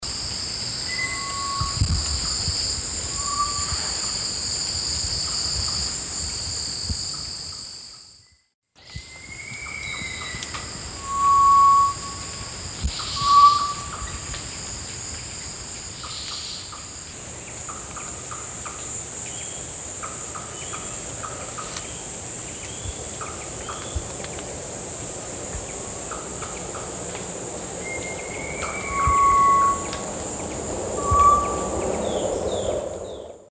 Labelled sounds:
White-throated Tinamou (Tinamus guttatus)
- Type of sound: song
- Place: Orellana: 'Maxus' road km 37 (27 km SSE Pompeya), Ecuador
- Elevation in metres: 250
- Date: 1994-11-03 8:45